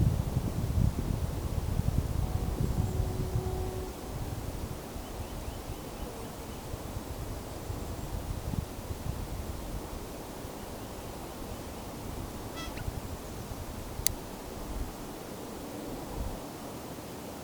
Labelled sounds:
Eurasian Jay (Garrulus glandarius)
- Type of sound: song